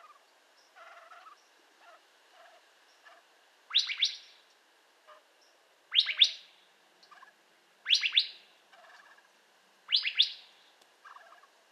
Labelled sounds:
Curve-billed Thrasher (Toxostoma curvirostre)
- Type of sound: dawn calling